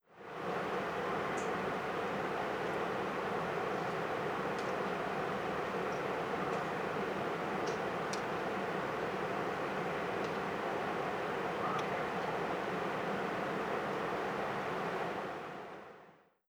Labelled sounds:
Eurasian Bittern (Botaurus stellaris)
- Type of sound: nocturnal flight call
- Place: Cordes-sur-Ciel, Tarn, Occitanie, France
- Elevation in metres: 260
- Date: 2024-03-26 01:10
- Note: High-pass and low-pass filtered. ls-p5 + esm stereo aom5024